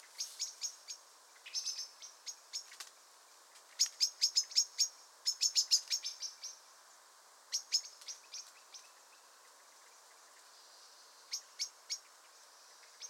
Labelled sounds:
Common Blackbird (Turdus merula)
- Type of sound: call
- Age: adult
- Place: Arrondissement de Poitiers (near Fontaine-le-Comte), Vienne, Nouvelle-Aquitaine, France
- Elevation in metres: 120
- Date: 2022-01-20 18:30
- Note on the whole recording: Zoom F6, 32 bits float, superlux 502, high pass